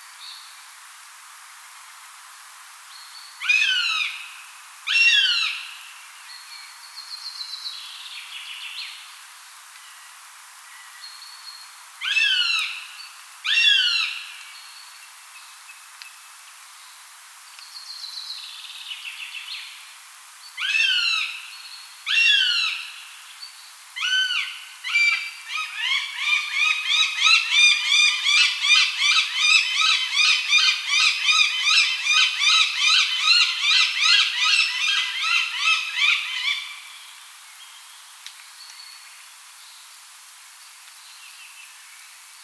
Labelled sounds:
Northern Goshawk (Accipiter gentilis)
- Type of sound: call